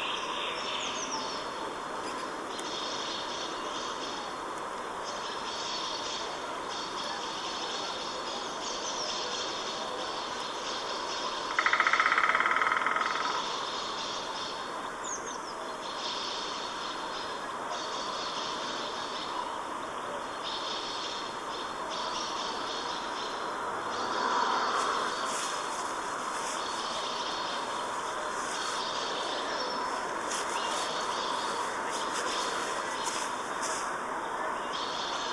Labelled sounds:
White-backed Woodpecker (Dendrocopos leucotos)
- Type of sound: drumming